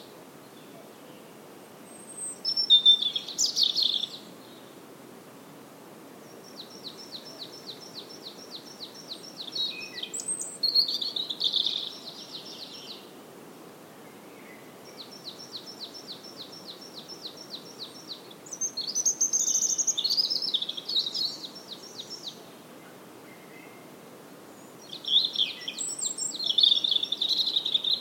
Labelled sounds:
European Robin (Erithacus rubecula)
- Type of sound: song